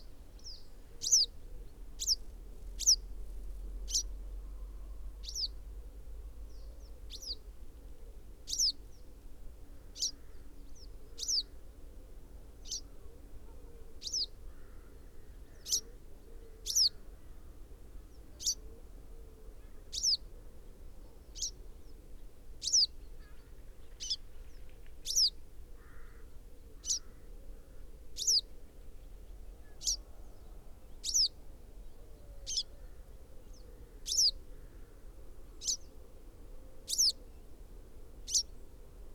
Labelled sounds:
Western Yellow Wagtail (Motacilla flava)